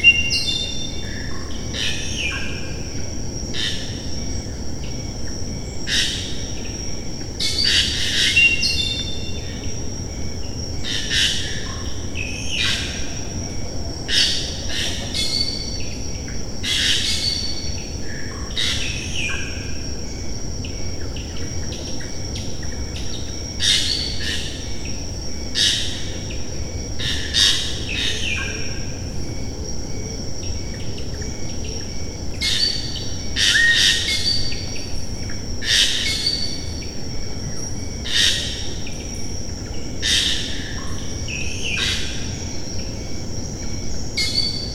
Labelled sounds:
Hair-crested Drongo (Dicrurus hottentottus)
- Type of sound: song